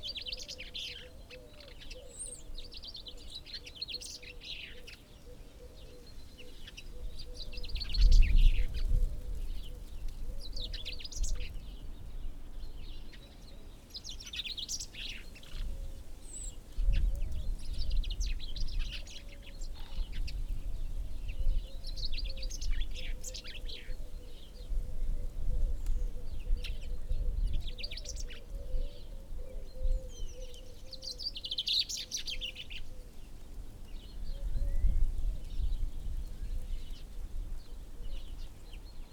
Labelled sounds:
Common Chaffinch (Fringilla coelebs)